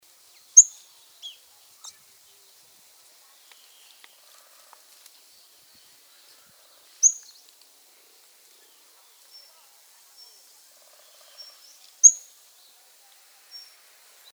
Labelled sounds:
Ashy-throated Warbler (Phylloscopus maculipennis)
- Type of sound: call
- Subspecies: maculipennis
- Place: Emei Shan National Park, Sichuan, China
- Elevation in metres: 2600
- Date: 2006-05-08 14:30